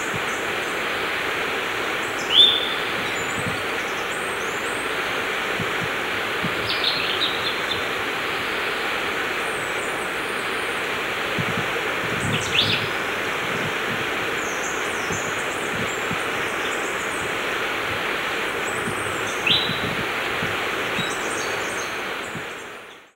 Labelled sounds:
Pale-eyed Thrush (Turdus leucops)
- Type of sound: song